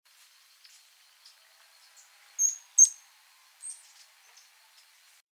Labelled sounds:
Blue-throated Mountaingem (Lampornis clemenciae)
- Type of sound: call
- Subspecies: bessophilus
- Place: Portal, Arizona, United States
- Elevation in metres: 1400
- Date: 2012-08-27 18:11
- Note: warning calls from a perch